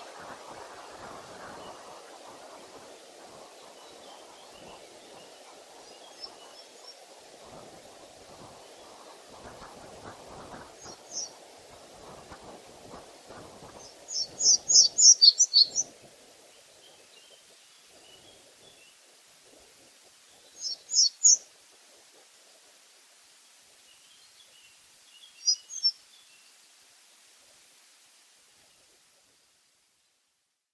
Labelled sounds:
Tree Pipit (Anthus trivialis)
- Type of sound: song